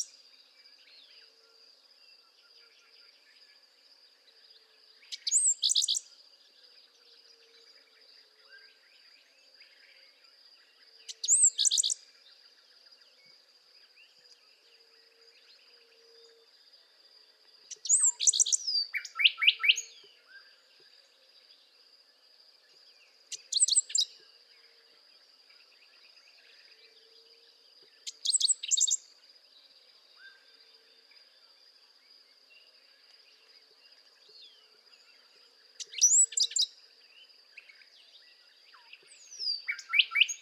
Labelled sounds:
Five-striped Sparrow (Amphispizopsis quinquestriata)
- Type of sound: song